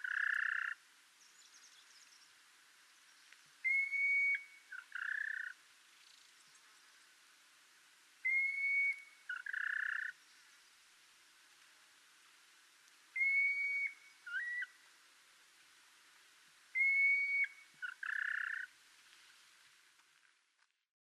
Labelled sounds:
Muisca Antpitta (Grallaria rufula)
- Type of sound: call